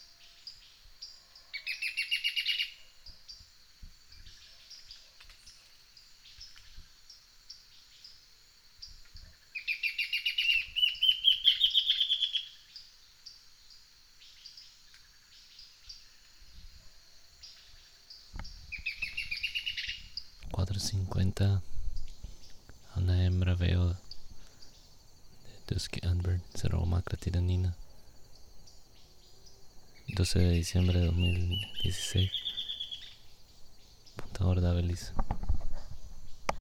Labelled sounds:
Dusky Antbird (Cercomacroides tyrannina)
- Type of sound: song